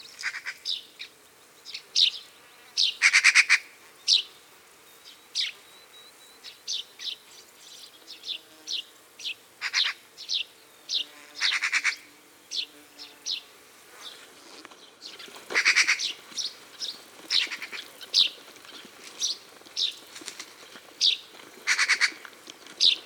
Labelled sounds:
Eurasian Magpie (Pica pica)
- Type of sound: alarm call, call
- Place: Ivolginsky District, Buryatiya Republits, Russian Federation
- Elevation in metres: 500
- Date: 2019-06-24 06:00